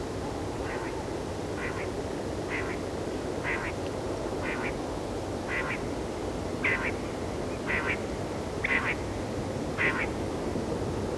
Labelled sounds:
Common Quail (Coturnix coturnix)
- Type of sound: nocturnal flight call
- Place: Forêt de Sénart (near Draveil), Essonne, Île-de-France, France
- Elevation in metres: 90
- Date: 2021-05-27 02:16